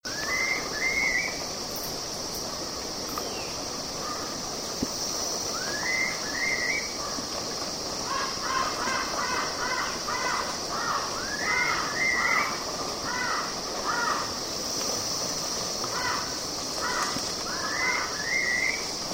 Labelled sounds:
Black-faced Pitta (Pitta anerythra)
- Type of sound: call
- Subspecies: anerythra
- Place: Nr Tirotonga, Isabel Province, Solomon Islands
- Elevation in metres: 550
- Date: 2015-05-22 10:00
- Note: May 22 was one of the most amazing days I’ve had birding, being shown a Fearful Owl at nest site early on after a tough slippery walk over sharp limestone rocks, then finding a calling Black-faced Pitta in a forest patch by the track and getting great views of it. We had a field lunch of tuna and rice, and were back at the village by 1300